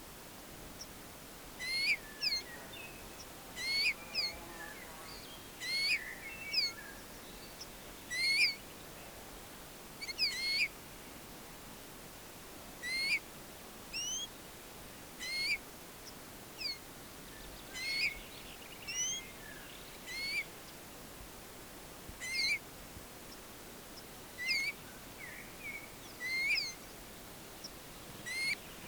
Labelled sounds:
Azores Bullfinch (Pyrrhula murina)
- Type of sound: call